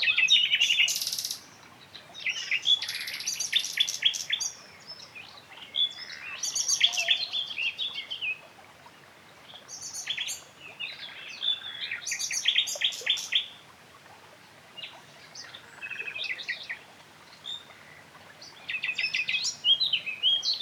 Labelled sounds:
Common Nightingale (Luscinia megarhynchos)
- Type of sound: song